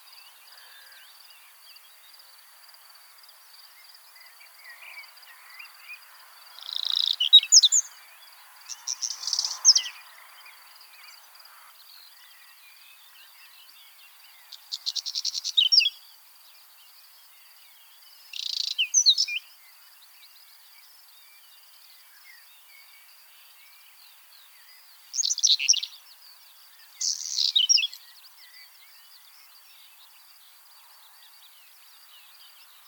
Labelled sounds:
Whinchat (Saxicola rubetra)